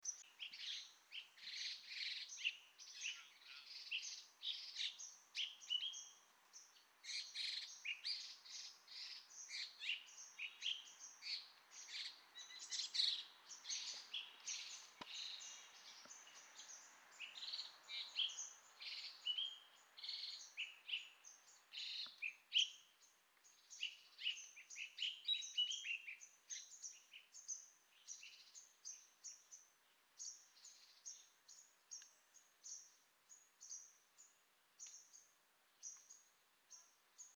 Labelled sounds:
Chestnut Bulbul (Hemixos castanonotus)
- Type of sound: alarm call, call
- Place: Hangzhou Botanical Gardens, Hangzhou Shi, Zhejiang Sheng, China
- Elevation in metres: 10
- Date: 2020-06-04 14:07